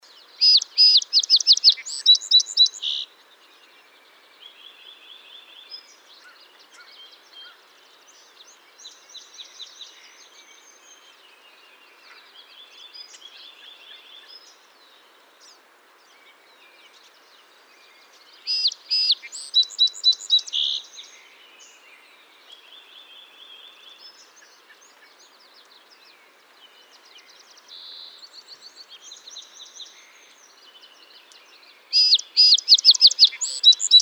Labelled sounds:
Song Sparrow (Melospiza melodia)
- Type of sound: song
- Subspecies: inexspectata
- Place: Stewart, British Columbia, Canada
- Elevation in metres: 20
- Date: 2014-06-23 08:26